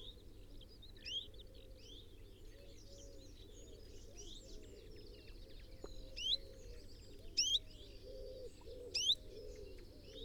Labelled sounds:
Common Chiffchaff (Phylloscopus collybita)
- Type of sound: call